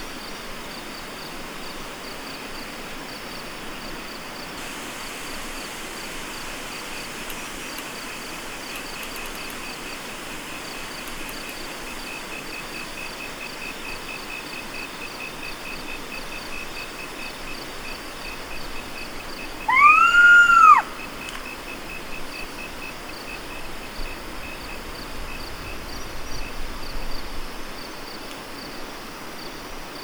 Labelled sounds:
Mottled Owl (Strix virgata)
- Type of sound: canto
- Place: Trilha dos Tucanos, Tapirai, São Paulo, Brazil
- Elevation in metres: 730
- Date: 2016-05-15 21:15
- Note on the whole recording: remarks:Gravação mais completa com 4 cantos ; habitat:Mata Atlântica; recorder:Sony PCM-M10; microphone:Sennheiser ME-066; volume setting:6.; weather:Ceu aberto